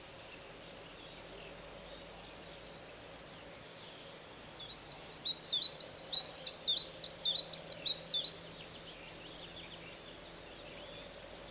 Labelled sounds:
Common Chiffchaff (Phylloscopus collybita)
- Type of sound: song